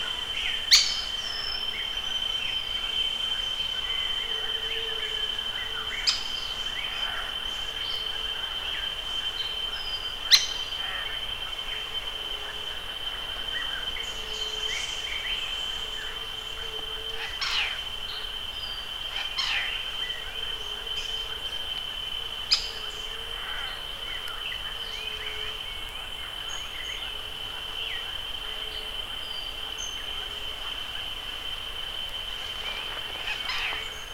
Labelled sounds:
Squirrel Cuckoo (Piaya cayana)
- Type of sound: call
- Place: Pluma Hidalgo, Oaxaca, Mexico
- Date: 2001-03-14 09:30
- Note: ID certainty 100%. (Archiv. tape 122 side B track 21 seq. A)